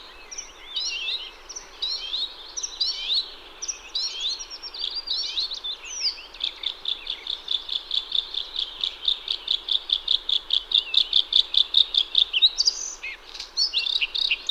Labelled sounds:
Bluethroat (Luscinia svecica)
- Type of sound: song